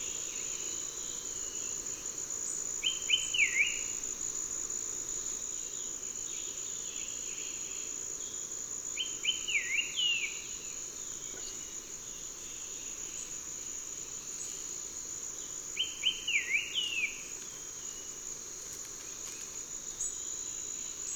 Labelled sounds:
Rufous-backed Sibia (Leioptila annectens)